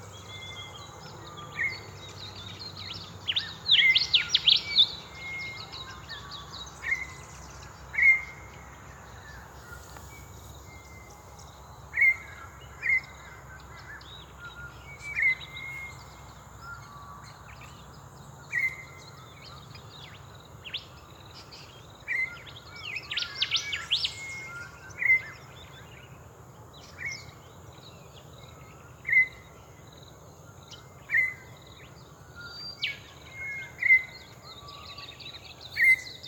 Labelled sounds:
Grey Shrikethrush (Colluricincla harmonica)
- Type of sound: call